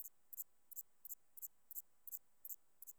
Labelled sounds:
Thyreonotus corsicus
- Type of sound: calling song
- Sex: male
- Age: adult
- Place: Provence, Maussane-les-Alpilles, France
- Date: 2019-06-19 20:52
- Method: studio recording